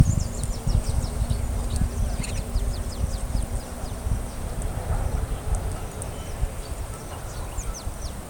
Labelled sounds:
Olive-bellied Sunbird (Cinnyris chloropygius)
- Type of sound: call
- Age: adult
- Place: Alohovè, Ouidah, Atlantique, Benin
- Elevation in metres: 10
- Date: 2024-01-09 11:09
- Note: Sound recording was normalised and a High pass filter (250Hz) was applied. Identification was based on similarly sounding and looking recordings. Not 100% sure